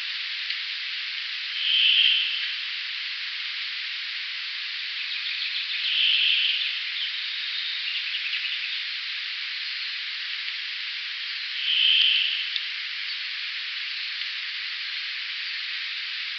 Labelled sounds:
Brambling (Fringilla montifringilla)
- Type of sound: call